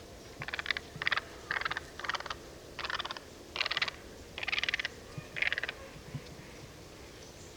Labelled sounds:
Great Egret (Ardea alba)
- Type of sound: flight call
- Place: Lingé, Indre, Centre-Val de Loire, France
- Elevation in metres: 90
- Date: 2021-01-16 10:00